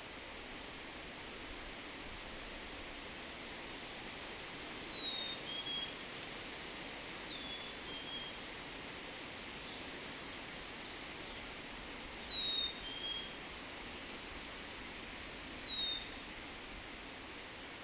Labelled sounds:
Black-capped Chickadee (Poecile atricapillus)